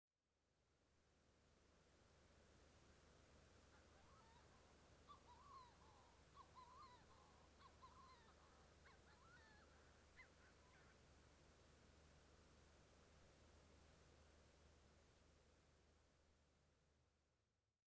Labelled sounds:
Manx Shearwater (Puffinus puffinus)
- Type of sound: nocturnal flight call
- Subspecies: puffinus
- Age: adult
- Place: Rùm, Highland Council, Scotland, United Kingdom
- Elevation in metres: 10
- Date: 2022-04-19 22:34